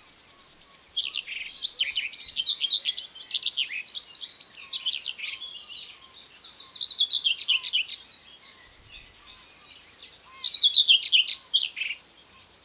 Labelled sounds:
River Warbler (Locustella fluviatilis)
- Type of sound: song